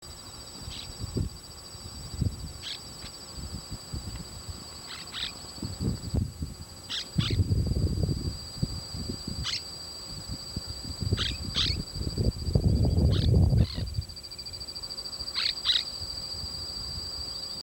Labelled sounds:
Monk Parakeet (Myiopsitta monachus)
- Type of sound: flight call
- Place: Hidráulica - Capão do Leão, Rio Grande do Sul, Brazil
- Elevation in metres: 30
- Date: 2007-06-29 15:50